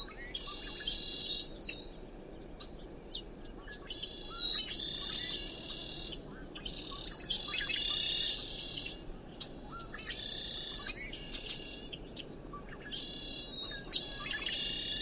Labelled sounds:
Red-winged Blackbird (Agelaius phoeniceus)
- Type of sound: song